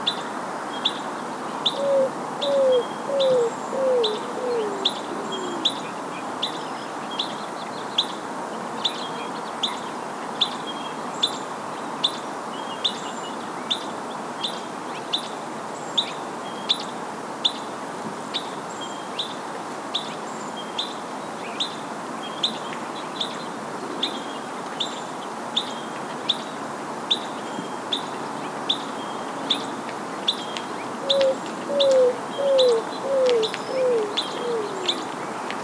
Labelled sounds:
Greater Roadrunner (Geococcyx californianus)
- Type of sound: call
- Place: Frank G. Bonelli Park, San Dimas, Los Angeles County, California, United States
- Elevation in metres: 300
- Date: 2020-02-16 09:57
- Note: Recorded at a range of about 15 meters while the bird was peched in a tree. Relatively noisy location due to a nearby expressway, small airport, cars, runners, cyclists, and a lake with boats. Equipment: Sony PCM-M10 and a Sennheiser ME67. Loud ground squirrels are also audible